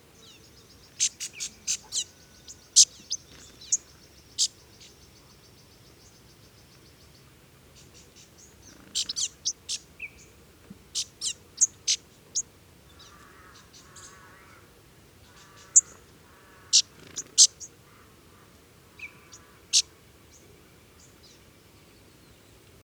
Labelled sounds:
Brown Thornbill (Acanthiza pusilla)
- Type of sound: call